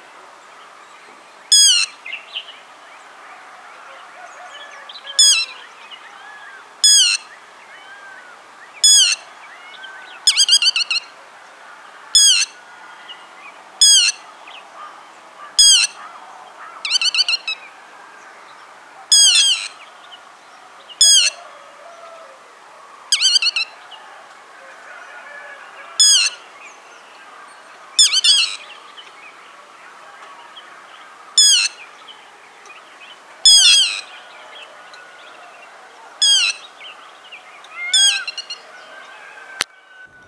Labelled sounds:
Yellow-wattled Lapwing (Vanellus malabaricus)
- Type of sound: call